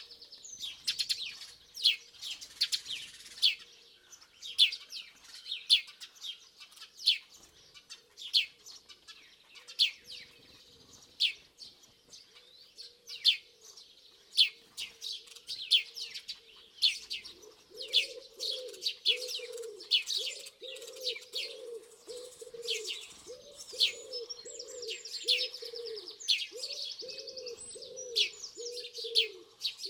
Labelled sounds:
Eurasian Tree Sparrow (Passer montanus)
- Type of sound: call